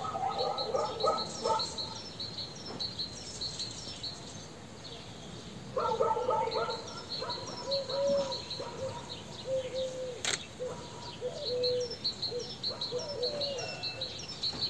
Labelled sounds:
Great Tit (Parus major)